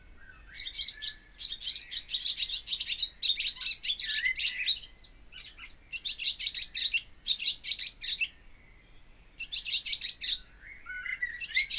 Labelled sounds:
Barn Swallow (Hirundo rustica)
- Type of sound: song